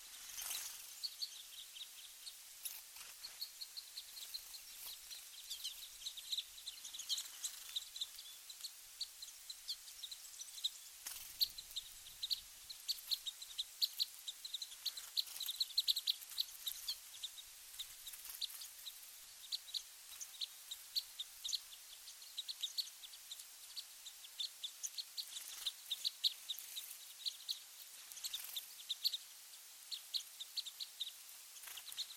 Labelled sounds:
Red Crossbill (Loxia curvirostra)